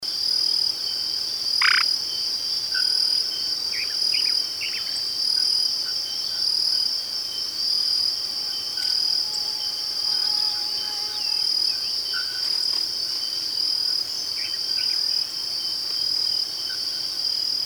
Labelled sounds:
Highland Elaenia (Elaenia obscura)
- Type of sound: various versions of ST3 trill
- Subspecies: sordida
- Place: Reserva Volta Velha, Itapoá, SC, Brazil
- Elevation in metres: 0
- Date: 2002-08-29 13:06
- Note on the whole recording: marshy area beside pousada - two birds - the vocalization at 1:01 may also be by E. obscura